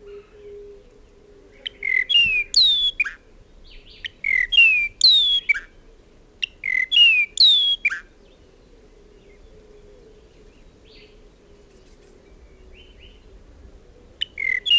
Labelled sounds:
Black Catbird (Melanoptila glabrirostris)
- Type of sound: song